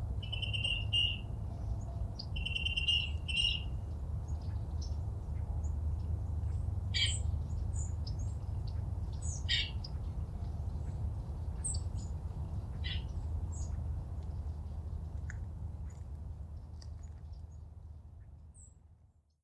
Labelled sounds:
Virginia Rail (Rallus limicola)
- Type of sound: call